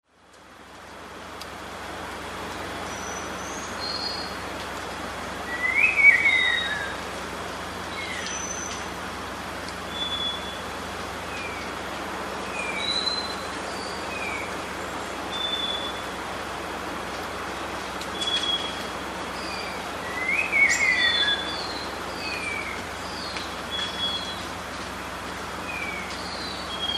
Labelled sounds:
Southern Nightingale-Wren (Microcerculus marginatus)
- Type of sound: song
- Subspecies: marginatus
- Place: El Chaco, Napo, Ecuador
- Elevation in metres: 1600
- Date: 2019-09-01 16:20